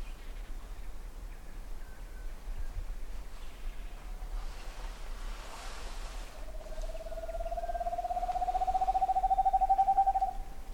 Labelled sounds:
Undulated Antpitta (Grallaria squamigera)